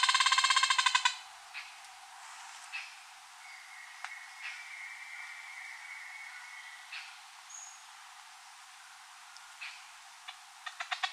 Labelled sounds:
Peruvian Recurvebill (Syndactyla ucayalae)
- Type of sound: song